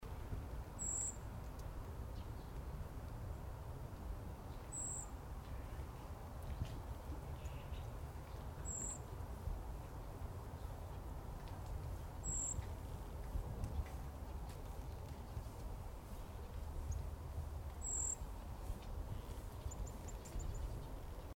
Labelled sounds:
Eurasian Treecreeper (Certhia familiaris)
- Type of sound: call, flight call
- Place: Mu Dan Jiang Shi, Heilongjiang, China
- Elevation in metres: 220
- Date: 2024-02-27 16:46